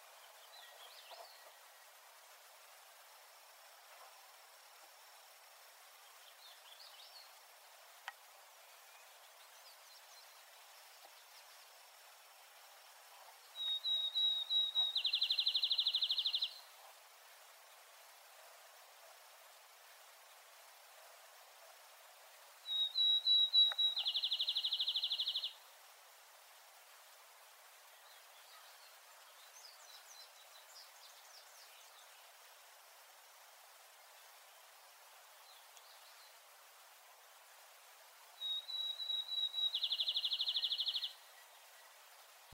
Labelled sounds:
Field Sparrow (Spizella pusilla)
- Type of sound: song